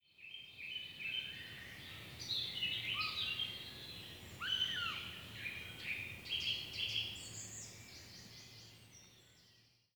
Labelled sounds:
Northern Goshawk (Accipiter gentilis)
- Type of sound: call
- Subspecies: gentilis
- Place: Naturpark Stromberg-Heuchelberg, Baden-Württemberg, Germany
- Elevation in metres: 400
- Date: 2020-05-17 06:53
- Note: Unattended recording from frequently used forest track in mixed forest. Equipment: Sony PCM-D100. Not exact location due to conservation. Extract of XC672068 Under the wings of Northern Goshawk - Soundscapes